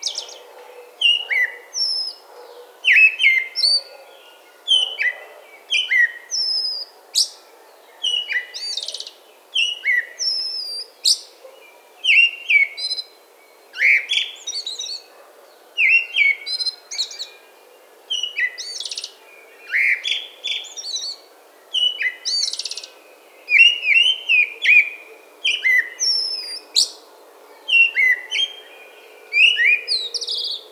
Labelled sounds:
Great Thrush (Turdus fuscater)
- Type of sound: song